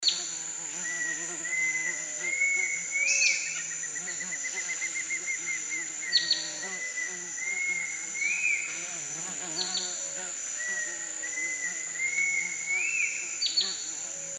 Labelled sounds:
Cinnamon Attila (Attila cinnamomeus)
- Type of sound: song
- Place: Base do Aliança, Parque Nacional do Viruá, Caracaraí, Roraima, Brazil
- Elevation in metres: 50
- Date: 2010-08-17 08:00